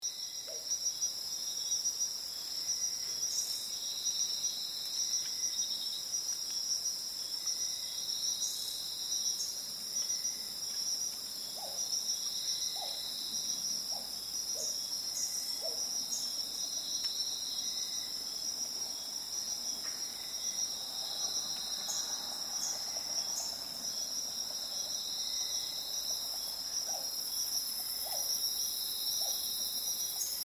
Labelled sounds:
Mottled Owl (Strix virgata)
- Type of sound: song
- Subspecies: centralis
- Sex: female, male
- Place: Hotel Cortijo del Lago, Santa Cruz de Yojoa, Cortés, Honduras
- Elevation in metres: 650
- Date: 2014-09-21 03:00
- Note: A pair calling back and forth, from large tree at edge of Lake Yojoa